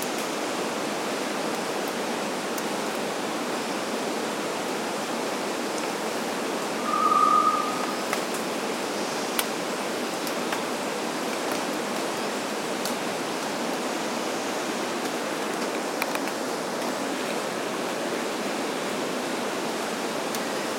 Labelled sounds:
Grey Tinamou (Tinamus tao)
- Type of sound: song